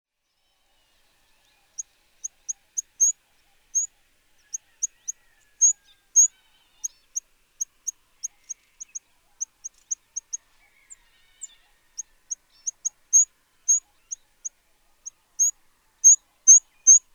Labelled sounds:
Sennar Penduline Tit (Anthoscopus punctifrons)
- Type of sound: call
- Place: Keur Mbaye, Saint-Louis Region, Senegal
- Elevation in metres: 10
- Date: 2018-12-31 07:40
- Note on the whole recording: calls from a pair of birds moving through the crown of a tall acacia in open, disturbed woodland adjacent to a small village. Lots of anthropogenic noise in the background